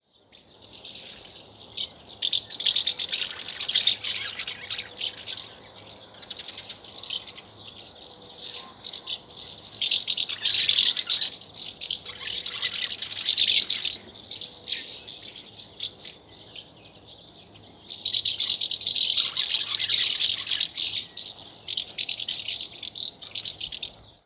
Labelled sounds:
Common House Martin (Delichon urbicum)
- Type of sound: call, song
- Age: adult
- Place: Gemeinde Frauenkirchen (near Frauenkirchen), Neusiedl am See, Burgenland, Austria
- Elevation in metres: 120
- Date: 2021-06-24 06:00
- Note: adults flying to and from their nests, as well as perching below, singing